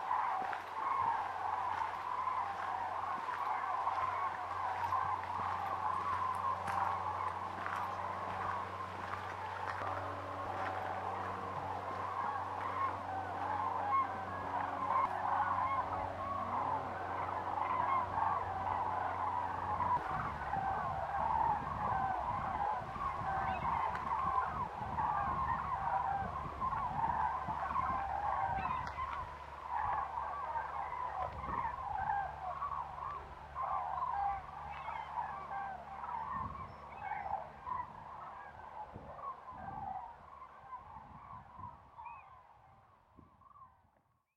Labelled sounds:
Common Crane (Grus grus)